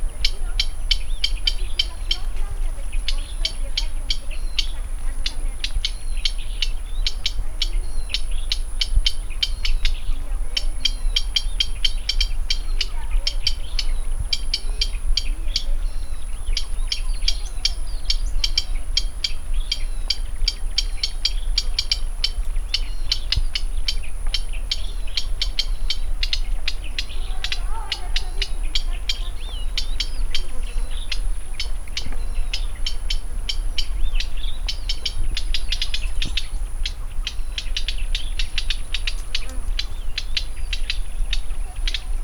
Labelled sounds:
Malagasy Brush Warbler (Nesillas typica)
- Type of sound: song